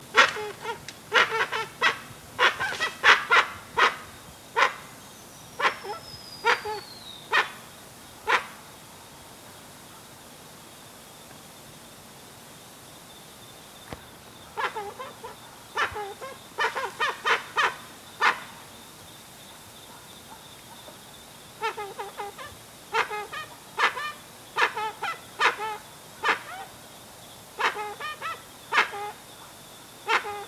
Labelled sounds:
Dusky-legged Guan (Penelope obscura)
- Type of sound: ID certainty 100%. (Archiv. tape 328 side A track 42 seq. A)